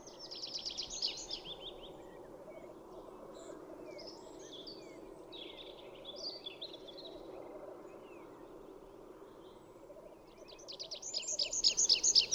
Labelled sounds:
Tree Pipit (Anthus trivialis)
- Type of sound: song